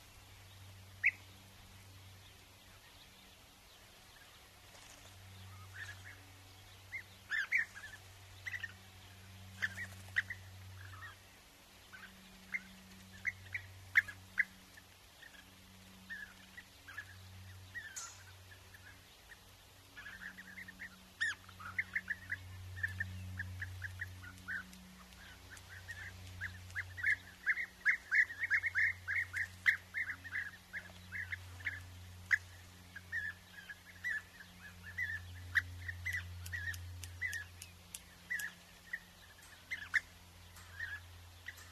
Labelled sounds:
European Bee-eater (Merops apiaster)